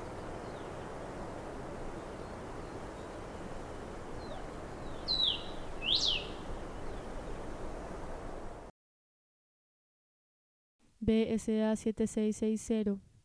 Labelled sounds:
Slaty Brushfinch (Atlapetes schistaceus)